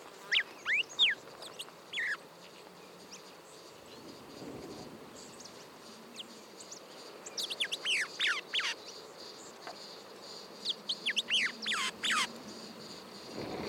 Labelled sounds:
Yellow Cardinal (Gubernatrix cristata)
- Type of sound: song